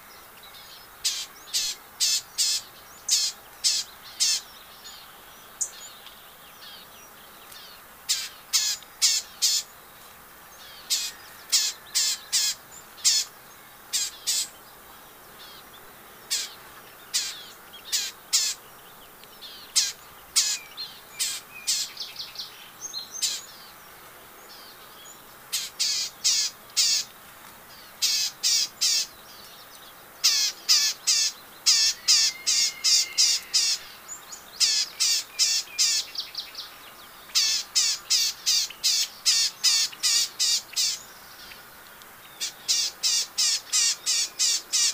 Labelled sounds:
Bell's Vireo (Vireo bellii)
- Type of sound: call